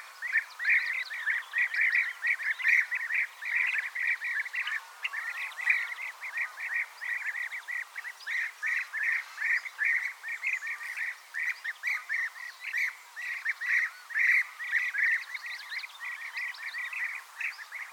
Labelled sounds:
European Bee-eater (Merops apiaster)
- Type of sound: flight call